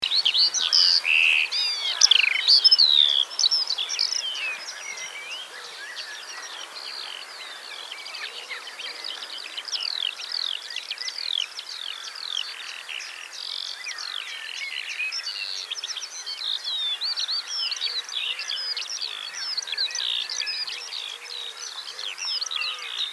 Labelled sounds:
Eurasian Skylark (Alauda arvensis)
- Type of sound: flight call, song
- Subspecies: arvensis
- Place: Martin Down NR, New Forest District, Hampshire, England, United Kingdom
- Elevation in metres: 140
- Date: 2016-06-18 12:59